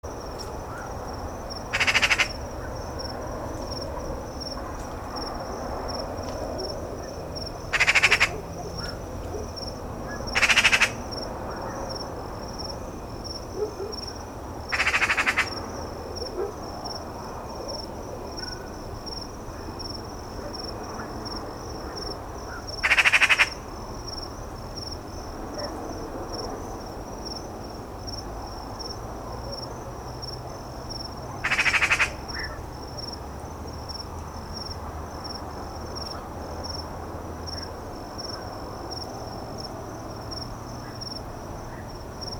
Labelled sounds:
Eurasian Magpie (Pica pica)
- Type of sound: call
- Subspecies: bactriana
- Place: Yashkul', Yashkulsky District, Republic of Kalmykia, Russian Federation
- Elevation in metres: -10
- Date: 2023-09-11 18:00